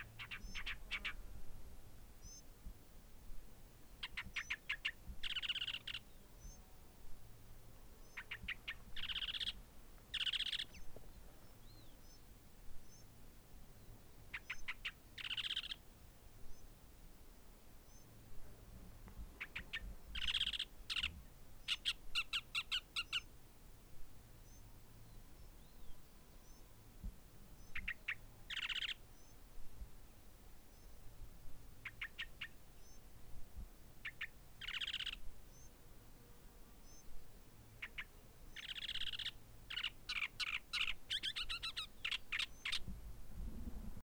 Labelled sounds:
Brown-backed Mockingbird (Mimus dorsalis)
- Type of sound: song